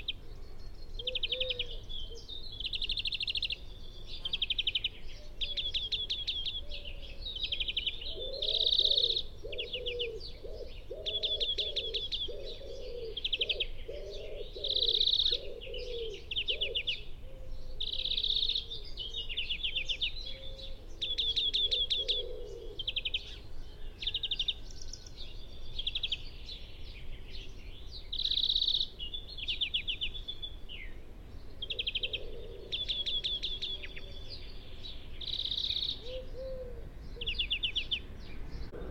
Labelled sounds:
European Greenfinch (Chloris chloris)
- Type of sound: song